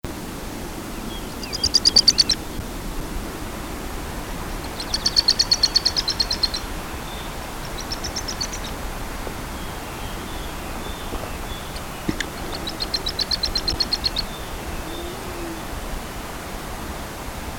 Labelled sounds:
Scale-throated Earthcreeper (Upucerthia dumetaria)
- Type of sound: song
- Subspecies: hypoleuca
- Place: La Rioja: near Tres Piedras, Serranías del Famatina, Argentina
- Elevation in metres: 3140
- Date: 2019-11-03 07:10